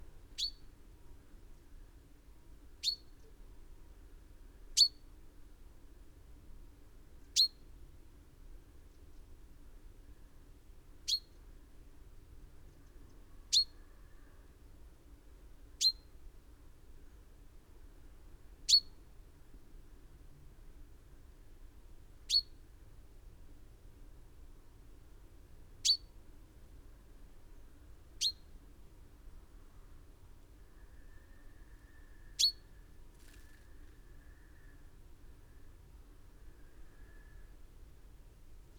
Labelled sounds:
Common Chaffinch (Fringilla coelebs)
- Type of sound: call
- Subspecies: coelebs
- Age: adult
- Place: Ryedale District, (near Helperthorpe), North Yorkshire, England, United Kingdom
- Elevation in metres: 80
- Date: 2020-12-31 09:00